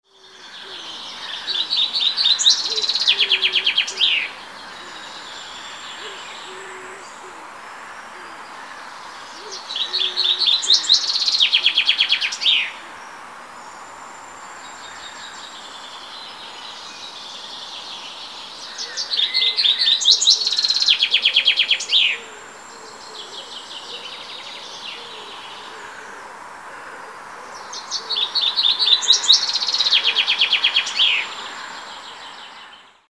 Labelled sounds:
Common Chaffinch (Fringilla coelebs)
- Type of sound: song
- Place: Parc-Ed-J-Klein, Luxembourg, Luxembourg
- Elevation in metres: 300
- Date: 2015-05-29 05:10